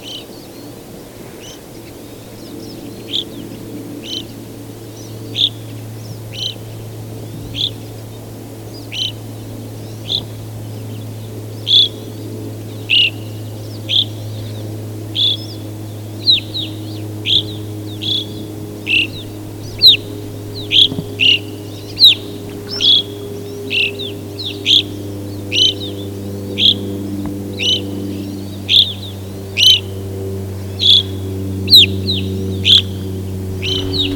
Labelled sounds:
Evening Grosbeak (Hesperiphona vespertina)